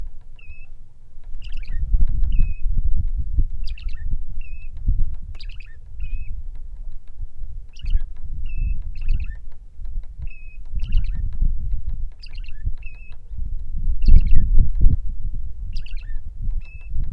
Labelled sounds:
Loggerhead Shrike (Lanius ludovicianus)
- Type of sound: song
- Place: Piute Ponds, Los Angeles County, California, United States
- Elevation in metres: 700
- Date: 2016-01-02 15:19
- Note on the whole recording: Recorded at a range of about 8 meters out the window of a parked car. Tapping by a ladder-backed woodpecker is also audible. The woodpecker and the shrike were in the same tree roughly 3 meters from each other. Conditions were somewhat windy. Habitat: wetland in the Mojave Desert with a lot of water and desert scrub. Equipment: Sony PCM-M10 and a Sennheiser ME-67. Modifications to the file: None